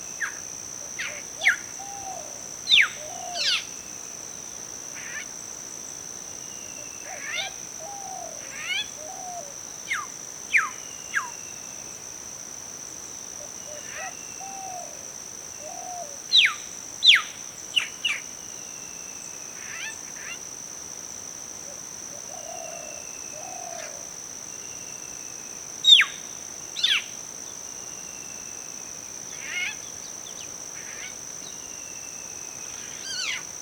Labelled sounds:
Sri Lanka Hill Myna (Gracula ptilogenys)
- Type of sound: song
- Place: Sinharaja, Sri Lanka
- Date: 2022-03-04 07:24